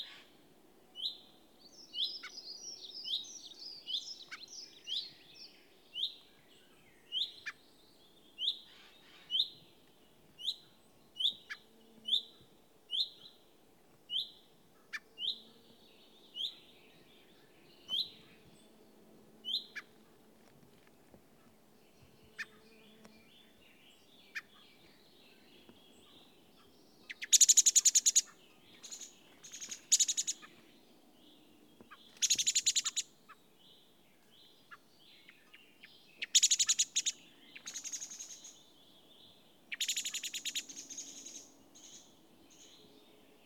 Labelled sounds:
Song Thrush (Turdus philomelos)
- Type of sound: alarm call, call
- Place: Ärtsjöarna, Falun, Sweden
- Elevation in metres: 180
- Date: 2014-06-12 05:01